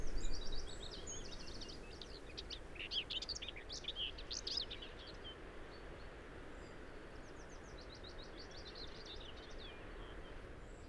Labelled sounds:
Common Whitethroat (Curruca communis)
- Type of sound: song
- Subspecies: communis
- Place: Ryedale District (near Helperthorpe), North Yorkshire, England, United Kingdom
- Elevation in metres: 80
- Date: 2020-05-23 07:49